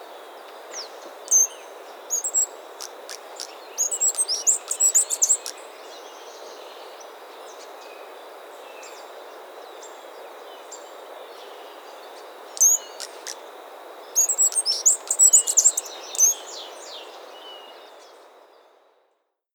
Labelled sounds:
Andean Emerald (Uranomitra franciae)
- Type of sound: song